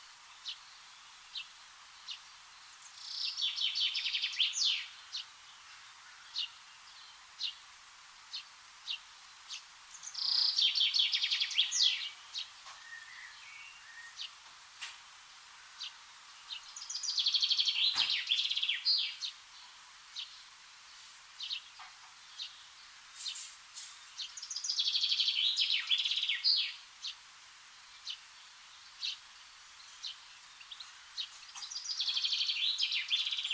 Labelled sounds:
Common Chaffinch (Fringilla coelebs)
- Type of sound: song